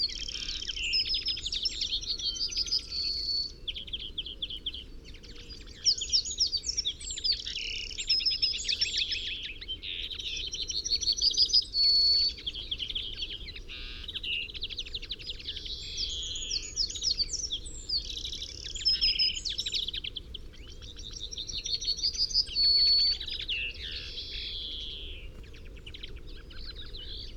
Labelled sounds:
Yellowhammer (Emberiza citrinella)
- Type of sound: song
- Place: Ryedale District (near Helperthorpe), North Yorkshire, England, United Kingdom
- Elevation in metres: 80
- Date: 2008-07-13